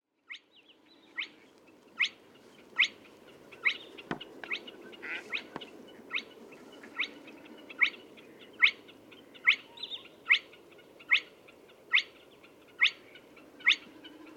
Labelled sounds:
Spotted Crake (Porzana porzana)
- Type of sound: song
- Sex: male
- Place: Pumphusängen, Ågesta, Sweden
- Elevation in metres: 30
- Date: 2022-05-13 22:30
- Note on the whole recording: Male displaying on breeding territory